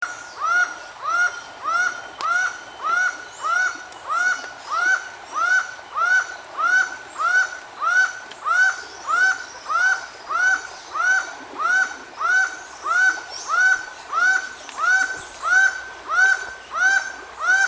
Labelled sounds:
Laughing Falcon (Herpetotheres cachinnans)
- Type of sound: call
- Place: La Dorada, Caldas, Colombia
- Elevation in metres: 190
- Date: 2019-03-16 09:00